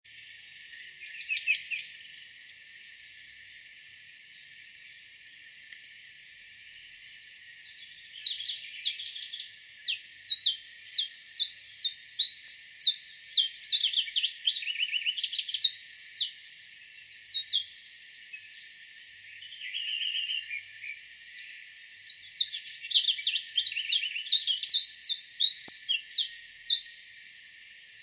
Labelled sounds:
Saffron Finch (Sicalis flaveola)
- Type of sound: song
- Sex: male
- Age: adult
- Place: Fusagasugá, Cundinamarca, Barrio Manila, Colombia
- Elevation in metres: 1699
- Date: 2018-11-18 11:23
- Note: Decreased noise. Slight audio amplification. He sang at 5 m in the canopy of a Solanaceae tree